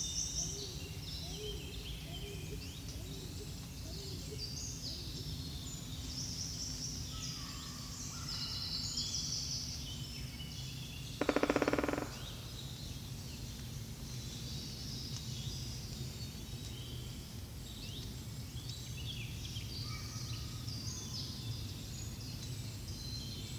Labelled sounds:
Great Spotted Woodpecker (Dendrocopos major)
- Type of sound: drumming